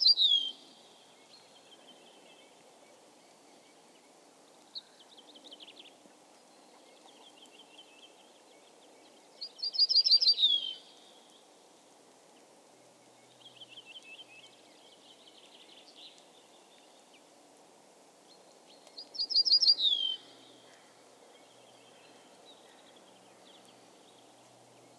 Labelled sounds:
Ortolan Bunting (Emberiza hortulana)